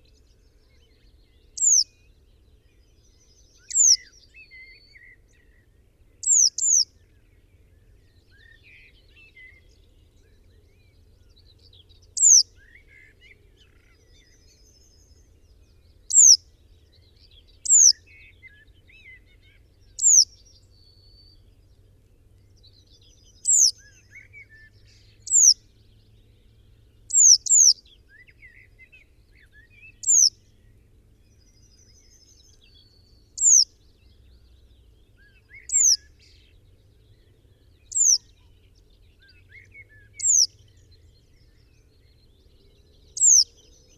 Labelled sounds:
Western Yellow Wagtail (Motacilla flava)